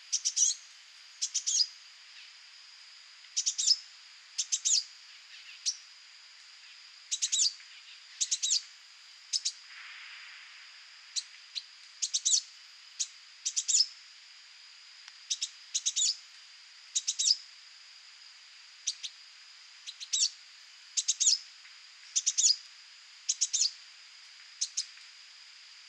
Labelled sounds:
Crimson Sunbird (Aethopyga siparaja)
- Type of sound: song